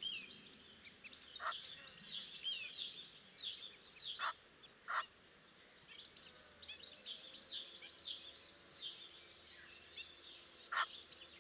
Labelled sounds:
Egyptian Goose (Alopochen aegyptiaca)